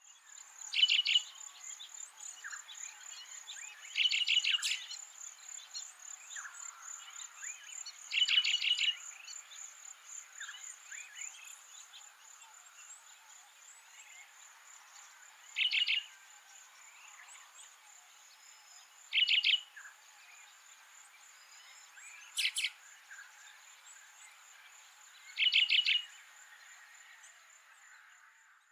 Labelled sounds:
Sahel Bush Sparrow (Gymnoris dentata)
- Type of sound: call
- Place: Sandicoly (est), Fatick, Senegal
- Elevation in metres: 10
- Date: 2017-11-26 08:00